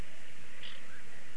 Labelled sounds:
Baillon's Crake (Zapornia pusilla)
- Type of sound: call
- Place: Arles, Bouches-du-Rhône, Provence-Alpes-Côte d'Azur, France
- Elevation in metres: 0
- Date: 2020-06-11 02:00